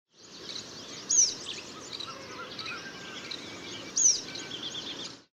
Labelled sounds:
Tawny-bellied Babbler (Dumetia hyperythra)
- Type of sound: call
- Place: Rishikesh canal road, India
- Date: 2019-04-20 07:00